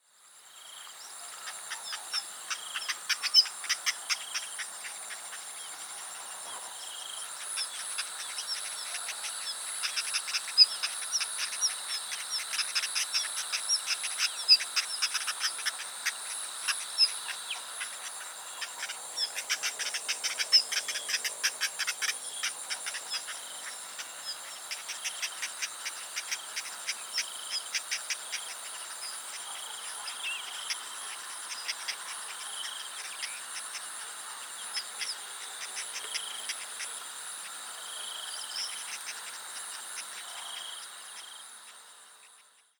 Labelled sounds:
Stejneger's Stonechat (Saxicola stejnegeri)
- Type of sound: call
- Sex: male
- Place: Wat Yai Paddyfields, Wiang Kaen District, Chiang Rai, Thailand
- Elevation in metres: 360
- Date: 2023-10-18 17:58